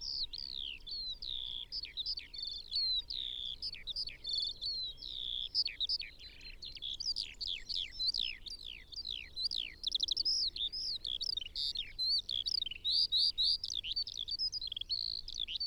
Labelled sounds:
Eurasian Skylark (Alauda arvensis)
- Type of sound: song